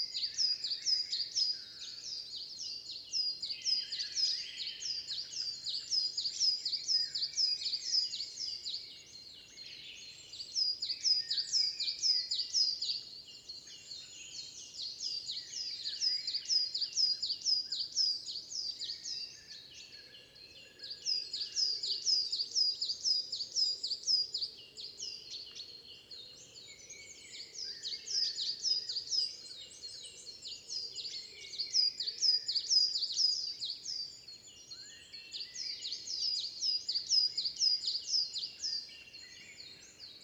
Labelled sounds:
Coal Tit (Periparus ater)
- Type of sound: song